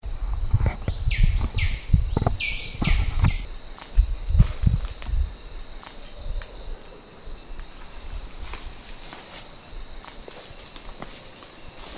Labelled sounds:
Cinnamon-vented Piha (Lipaugus lanioides)
- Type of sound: song
- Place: Brasil/RJ/Angra dos Reis/Ilha grande/redes ECOAVES, Brazil
- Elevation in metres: 220
- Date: 2012-07-14 06:30